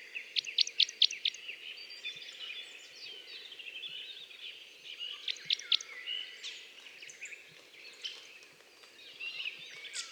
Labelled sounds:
Red Crossbill (Loxia curvirostra)
- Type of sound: song